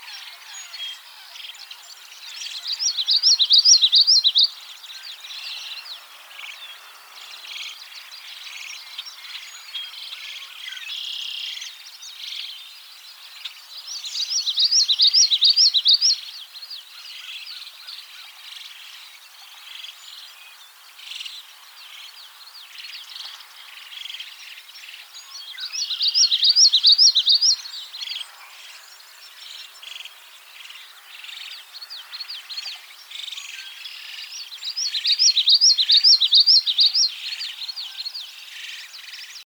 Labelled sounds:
Common Yellowthroat (Geothlypis trichas)
- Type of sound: song